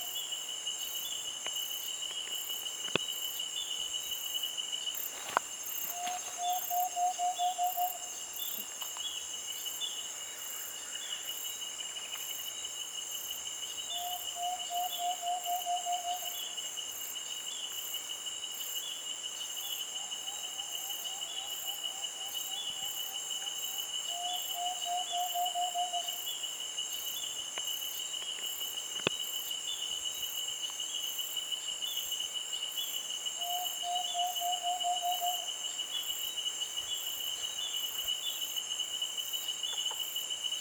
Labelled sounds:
Yellow-spotted Barbet (Buccanodon duchaillui)
- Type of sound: call